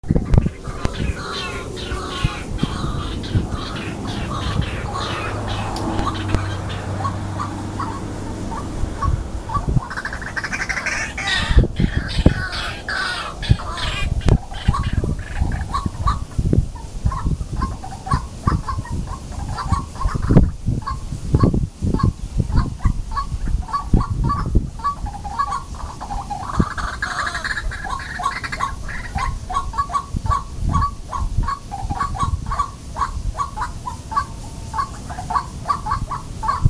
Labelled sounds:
White-breasted Waterhen (Amaurornis phoenicurus)
- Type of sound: call, song
- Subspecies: phoenicurus
- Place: Guandu Nature Park, Beitou District, Taipei City, Taiwan
- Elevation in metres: 0
- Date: 2013-08-16 11:48
- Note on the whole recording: Calls of three White-breasted Waterhens along a roadside at Guandu Nature Park in Beitou District, Taipei City. The waterhens were observed foraging in the exposed mud by a tidal mangrove (?) habitat. The rails disappeared shortly after spotting them; I used playback to see if I could attract them back into viewing range. The playback initiated a string a contact calls, as heard on the recording. The birds continued these calls for several minutes, though never revealing themselves again. Weather conditions were partly cloudy skies; later a thunderstorm came in from the east. High humidity, temperatures somewhere in the 28-32°C range. Habitat was a tidal mangrove(?) habitat; the tide was out, exposing ample mud in which mudskippers and crabs were present in good numbers. The Waterhens remained on the mudflats, ducking in and out of the mangrove roots before disappearing from view completely